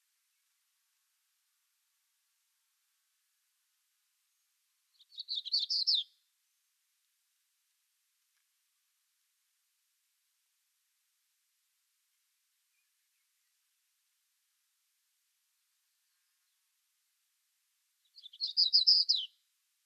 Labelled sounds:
Black-throated Grey Warbler (Setophaga nigrescens)